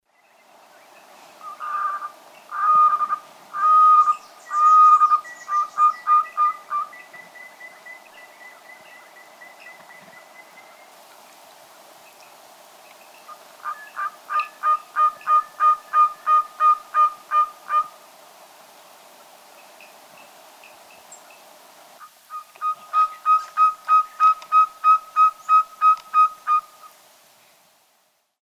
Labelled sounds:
Andean Pygmy Owl (Glaucidium jardinii)
- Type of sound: song
- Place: Pichincha: Yanacocha, Volcán Pichincha, Ecuador
- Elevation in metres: 3500